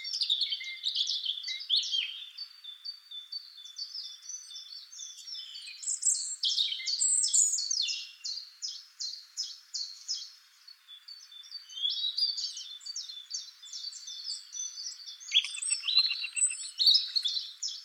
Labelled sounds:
European Robin (Erithacus rubecula)
- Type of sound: song